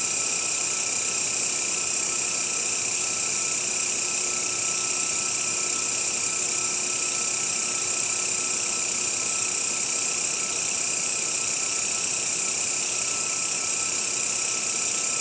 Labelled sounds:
Collared Scops Owl (Otus lettia)
- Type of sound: song